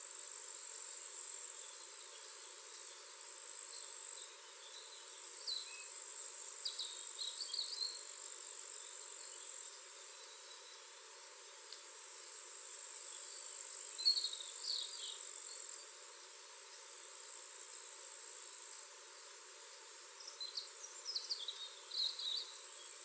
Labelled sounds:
European Robin (Erithacus rubecula)
- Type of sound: song